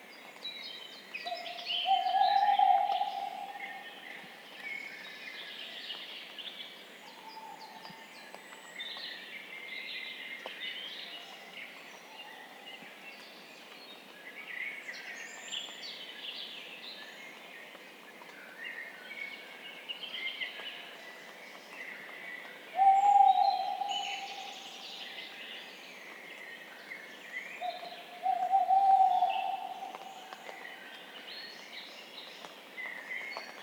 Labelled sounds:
Tawny Owl (Strix aluco)
- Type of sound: song